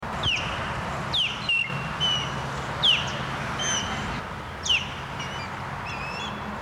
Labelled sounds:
Western Osprey (Pandion haliaetus)
- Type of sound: call
- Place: Bayview B&B, Matlacha, Florida, United States
- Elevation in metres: 0
- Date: 2008-01-19
- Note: Score for first two calls